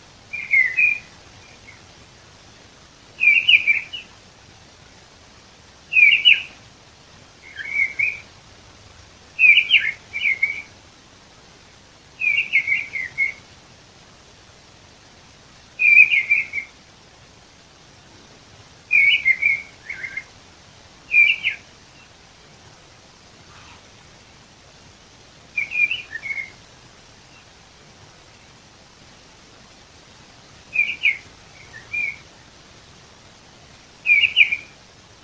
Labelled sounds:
Mistle Thrush (Turdus viscivorus)
- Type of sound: song